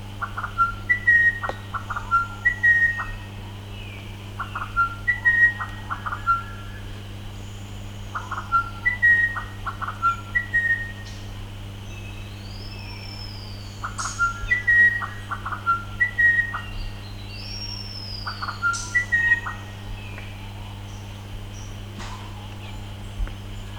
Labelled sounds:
Song Wren (Cyphorhinus phaeocephalus)
- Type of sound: song